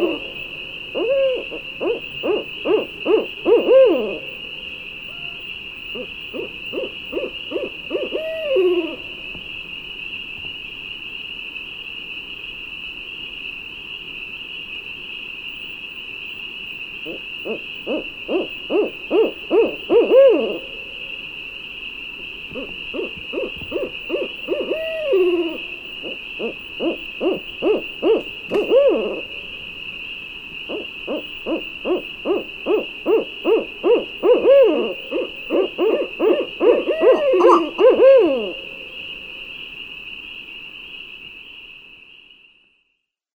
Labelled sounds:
Barred Owl (Strix varia)
- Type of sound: duet